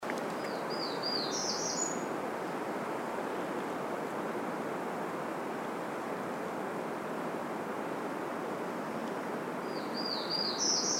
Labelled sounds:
Townsend's Warbler (Setophaga townsendi)
- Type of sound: song
- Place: Stikine Region (near Skagway), Skagway, Alaska, United States
- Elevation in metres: 440
- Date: 2018-05-29 08:30